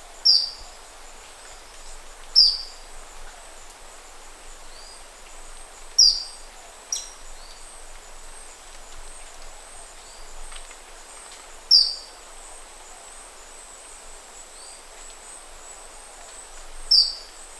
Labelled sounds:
Red-headed Manakin (Ceratopipra rubrocapilla)
- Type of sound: chamado